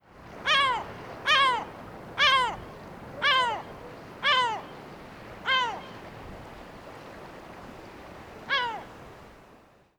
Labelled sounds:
Yellow-legged Gull (Larus michahellis)
- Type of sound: alarm call, flight call
- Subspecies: michahellis
- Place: Iles du Frioul, Marseille, Bouches-du-Rhône, Provence-Alpes-Côte d'Azur, France
- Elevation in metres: 10
- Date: 2015-10-17 15:45
- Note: Alarming in flight